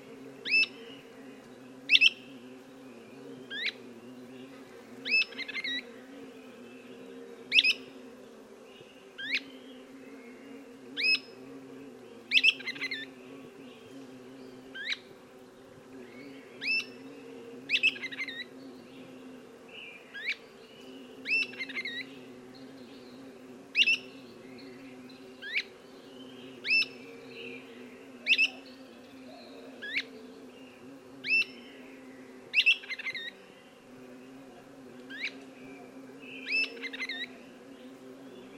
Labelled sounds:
Nutting's Flycatcher (Myiarchus nuttingi)
- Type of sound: dawn song